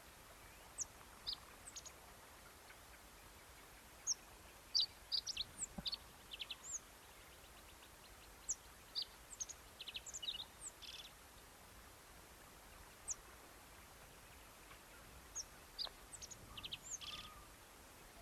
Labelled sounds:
Rock Bunting (Emberiza cia)
- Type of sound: song